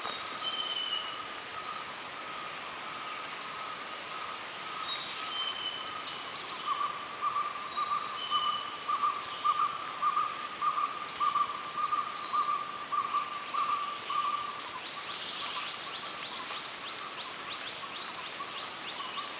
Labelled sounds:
White-crowned Forktail (Enicurus leschenaulti)
- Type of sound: call
- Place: Khao Yai National Park, Trail 6, Thailand
- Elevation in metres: 750
- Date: 1983-03-12 09:10
- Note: Two along stream below Mo Singto trail